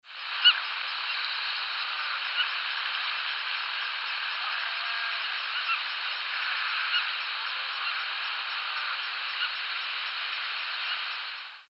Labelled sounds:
Aplomado Falcon (Falco femoralis)
- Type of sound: song
- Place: Argentina Estancia El Tropero, Saladillo, Buenos Aires, Argentina
- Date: 2006-02-16